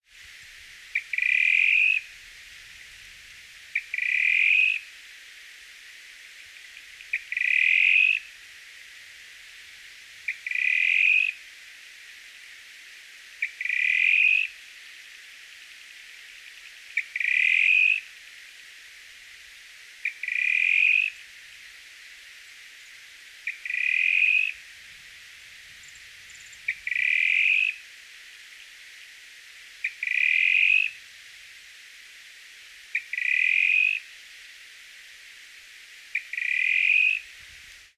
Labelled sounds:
Chachapoya Antpitta (Grallaria gravesi)
- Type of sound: song
- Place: Bosque Unchog, Huánuco, Peru
- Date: 2008-07-28 10:00
- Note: ID certainty 100%. (Archiv. tape 533 side A track 42 seq. A)